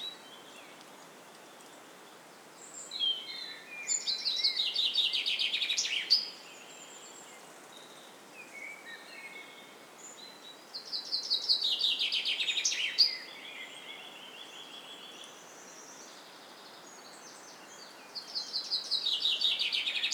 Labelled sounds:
Common Chaffinch (Fringilla coelebs)
- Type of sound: song